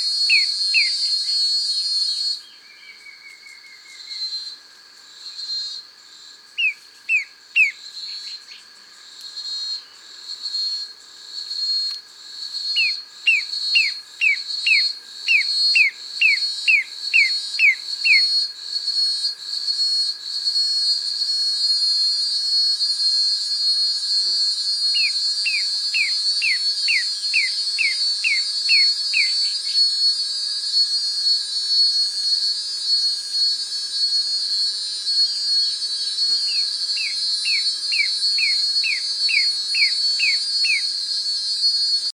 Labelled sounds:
Narrow-billed Antwren (Formicivora iheringi)
- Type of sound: song